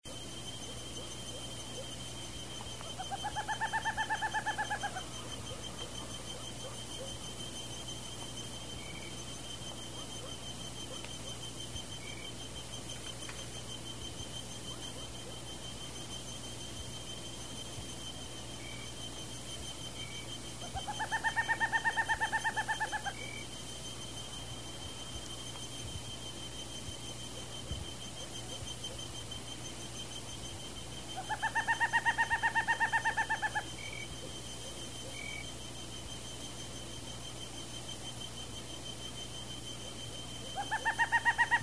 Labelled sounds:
Koepcke's Screech Owl (Megascops koepckeae)
- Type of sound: song
- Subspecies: hockingi
- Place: Peru Abancay, 5km SW, Apurimac dept., Peru
- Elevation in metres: 2000
- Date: 2007-06-21 05:25